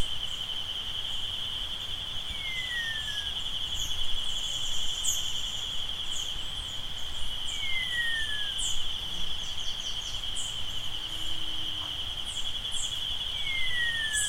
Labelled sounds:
Black-winged Saltator (Saltator atripennis)
- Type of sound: song